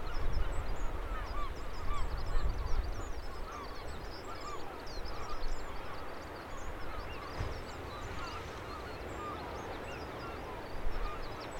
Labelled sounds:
European Herring Gull (Larus argentatus)